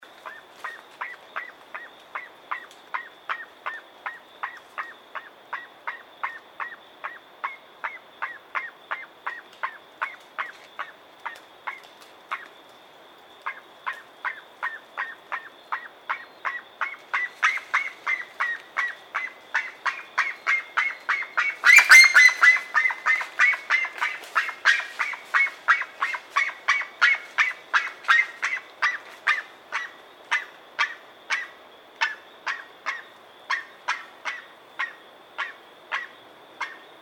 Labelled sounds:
Cauca Guan (Penelope perspicax)
- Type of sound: call
- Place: SFF Otun-Quimbaya, Pereira, Risaralda, C Andes, Colombia
- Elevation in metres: 1875
- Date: 2012-04-26 10:42
- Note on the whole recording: Sendero los Bejucos. Montane forest. Single bird in upper midstory